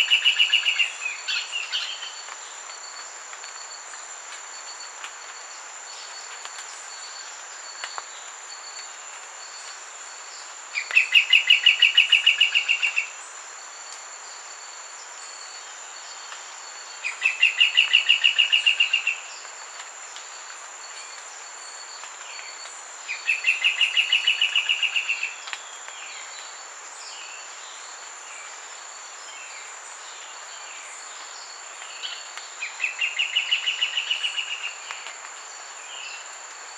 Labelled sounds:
Dusky Antbird (Cercomacroides tyrannina)